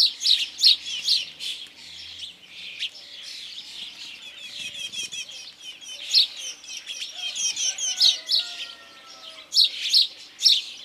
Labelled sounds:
House Sparrow (Passer domesticus)
- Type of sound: call